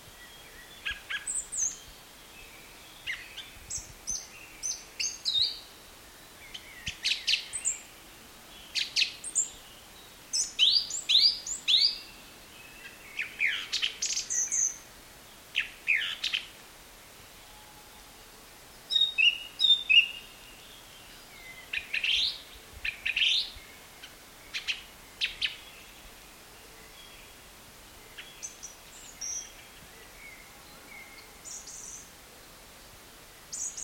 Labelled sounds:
Song Thrush (Turdus philomelos)
- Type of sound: song